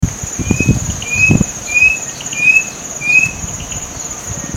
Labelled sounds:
Painted Bush Quail (Perdicula erythrorhyncha)
- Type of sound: song
- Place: Mapro Garden (near Gureghar), Satara, Maharashtra, India
- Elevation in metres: 1300
- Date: 2019-07-23 09:37